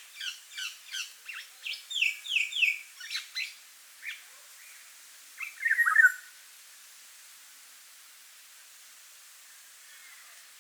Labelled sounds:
Olive-backed Oriole (Oriolus sagittatus)